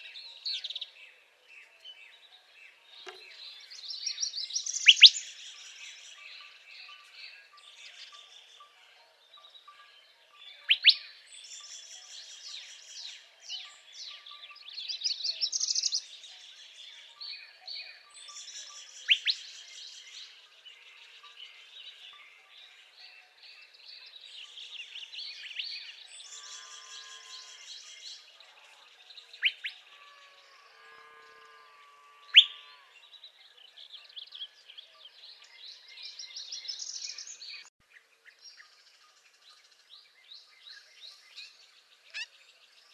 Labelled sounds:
Tropical Parula (Setophaga pitiayumi)
- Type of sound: song